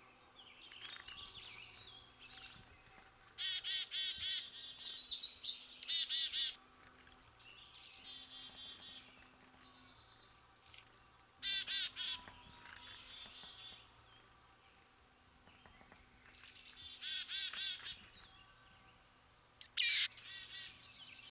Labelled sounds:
Boreal Chickadee (Poecile hudsonicus)
- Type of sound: call